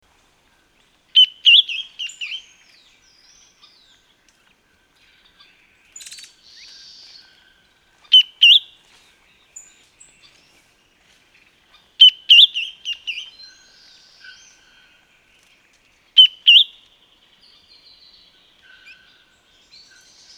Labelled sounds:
Ferruginous Antbird (Drymophila ferruginea)
- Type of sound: song
- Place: Intervales State Park, Sao Paolo, Brazil
- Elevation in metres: 850
- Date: 2014-09-30 09:05